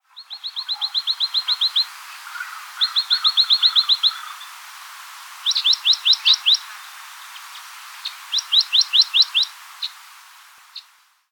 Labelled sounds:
Jameson's Firefinch (Lagonosticta rhodopareia)
- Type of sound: song
- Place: City of Matlosana (near Klerksdorp), Southern DC, North West, South Africa
- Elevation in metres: 1300
- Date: 2020-03-06 16:00